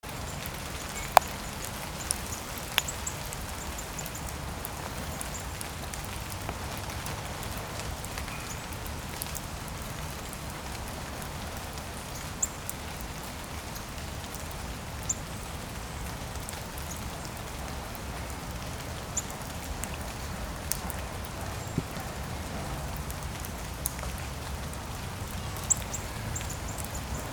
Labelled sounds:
Eurasian Nuthatch (Sitta europaea)
- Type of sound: call
- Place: Cheboksary, gorod Cheboksary, Chuvashia, Russian Federation
- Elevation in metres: 160
- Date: 2013-10-02 11:00